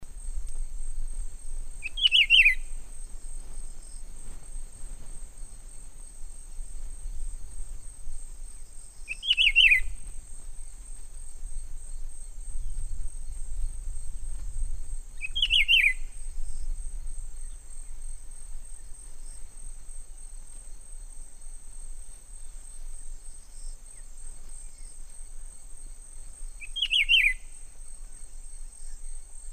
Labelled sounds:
Rufous-browed Peppershrike (Cyclarhis gujanensis)
- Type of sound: Song
- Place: Barba Azul Nature Reserve, Bolivia
- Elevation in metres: 200
- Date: 2011-03-25